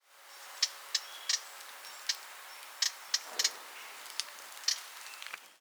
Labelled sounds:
Manchurian Bush Warbler (Horornis canturians)
- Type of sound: call
- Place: Seocheon, Chungcheongnam-do, South Korea
- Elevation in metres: 10
- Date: 2019-11-01 09:00